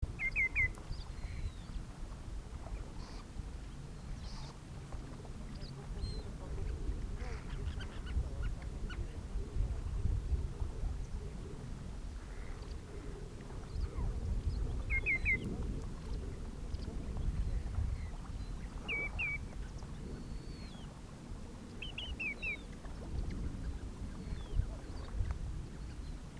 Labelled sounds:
Common Greenshank (Tringa nebularia)
- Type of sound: flight call
- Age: adult
- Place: Tonya Avangardnaya, Kamyzyaksky District, Astrakhan Oblast, Russian Federation
- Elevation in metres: -30
- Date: 2023-09-09 08:00